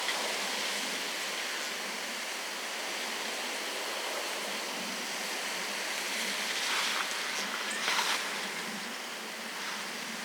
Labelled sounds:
Little Bunting (Emberiza pusilla)
- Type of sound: call, flight call
- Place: Ouessant, Finistère, Bretagne, France
- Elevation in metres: 10
- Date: 2017-11-01 13:00